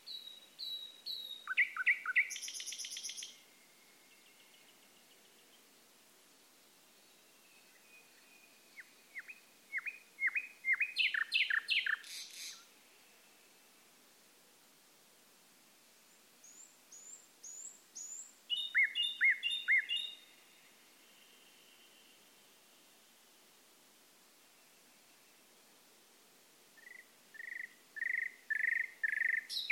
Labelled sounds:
Common Nightingale (Luscinia megarhynchos)
- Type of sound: song